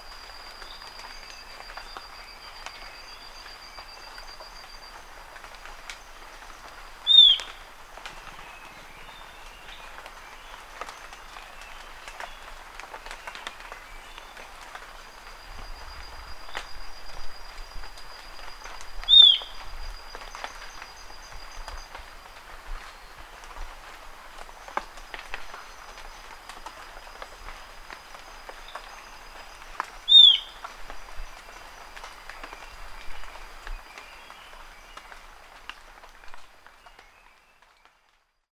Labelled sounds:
Ochre-breasted Antpitta (Grallaricula flavirostris)
- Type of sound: song